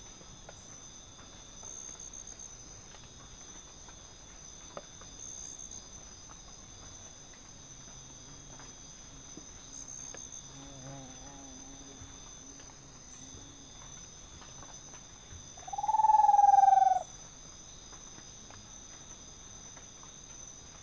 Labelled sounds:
Choco Screech Owl (Megascops centralis)